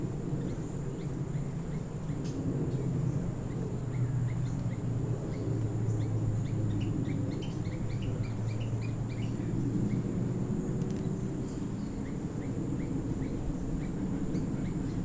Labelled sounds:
Yellow Tyrannulet (Capsiempis flaveola)
- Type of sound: song
- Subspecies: leucophrys
- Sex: female, male
- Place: Tocaima, Cundinamarca, Colombia
- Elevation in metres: 400
- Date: 2017-04-11 14:05
- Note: Recorded in dense thicket close to creek